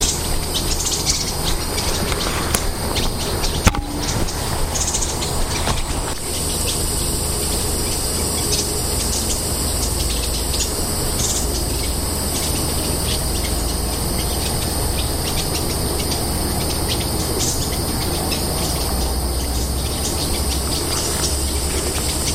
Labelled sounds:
Chestnut-crested Yuhina (Staphida everetti)
- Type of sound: call
- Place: Sabah; Kinabalu National Park, Liwagu River trail, Malaysia
- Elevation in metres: 1700
- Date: 2012-11-13 10:26